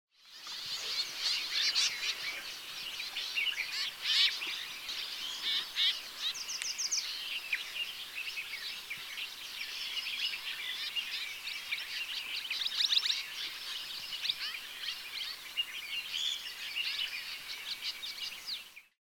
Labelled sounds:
Ashy Woodswallow (Artamus fuscus)
- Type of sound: call
- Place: Mohan area, Corbett NP buffer zone, Uttarakhand, India
- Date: 2019-04-10 18:00